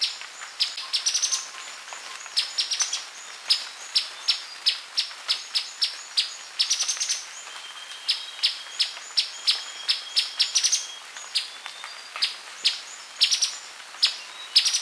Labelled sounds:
Streaked Spiderhunter (Arachnothera magna)
- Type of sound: call